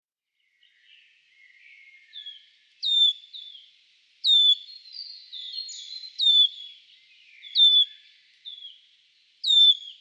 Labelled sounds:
Wood Warbler (Phylloscopus sibilatrix)
- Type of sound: call
- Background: Vink)
- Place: Waharday, Luxembourg, Belgium
- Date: 2007-05-12 17:40